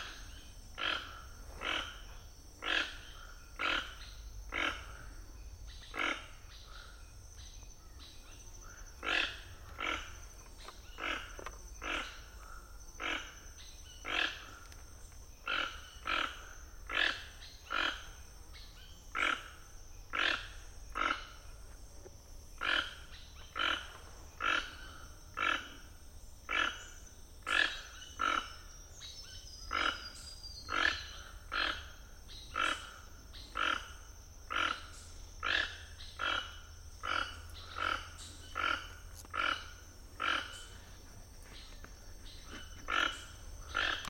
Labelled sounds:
Toco Toucan (Ramphastos toco)